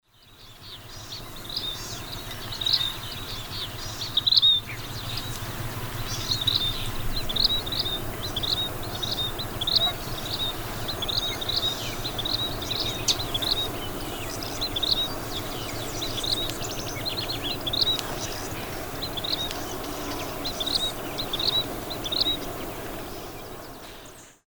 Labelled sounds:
Vermilion Flycatcher (Pyrocephalus obscurus)
- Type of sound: song
- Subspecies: piurae
- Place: Guayas: "Ecuasal", near Salinas, Santa Elena Peninsula, Ecuador
- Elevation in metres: 10